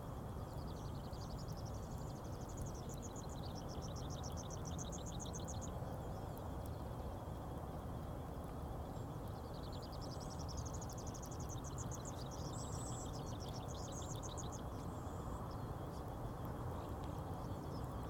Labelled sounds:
Pampas Pipit (Anthus chacoensis)
- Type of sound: song